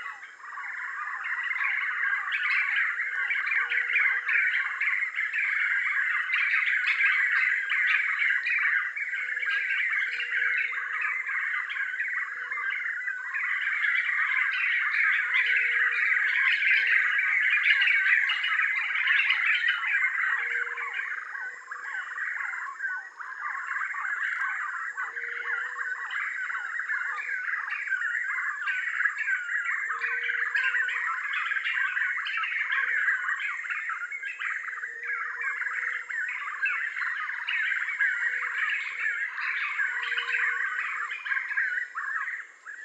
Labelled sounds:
Black-fronted Nunbird (Monasa nigrifrons)